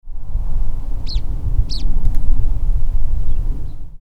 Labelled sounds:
Richard's Pipit (Anthus richardi)
- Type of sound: flight call
- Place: Nouveau Carton / Crau S, France
- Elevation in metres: 30
- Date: 2011-12-04 15:13